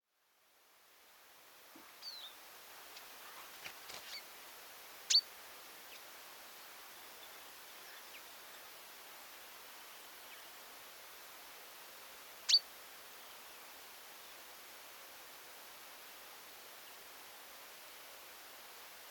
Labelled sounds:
Common Chaffinch (Fringilla coelebs)
- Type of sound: call
- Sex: male
- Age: adult
- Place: Valle del Guadiato (near Villaviciosa de Córdoba), Córdoba, Andalucía, Spain
- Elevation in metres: 320
- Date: 2023-12-20
- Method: in the hand